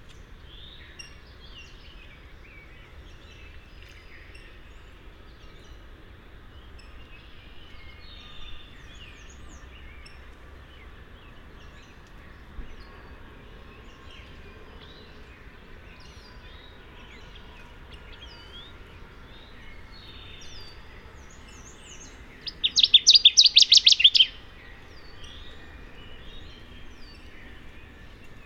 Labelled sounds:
Northern Waterthrush (Parkesia noveboracensis)
- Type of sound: song